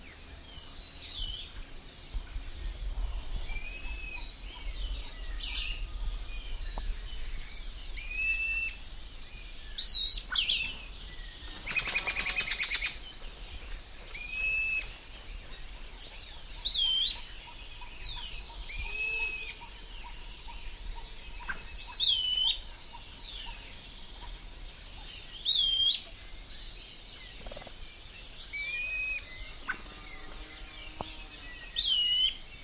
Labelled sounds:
Rusty-margined Flycatcher (Myiozetetes cayanensis)
- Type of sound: song
- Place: Tena, Laguna de pedro palo, Cundinamarca, Colombia
- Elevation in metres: 2000
- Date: 2005-08-22 5:45
- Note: Pareja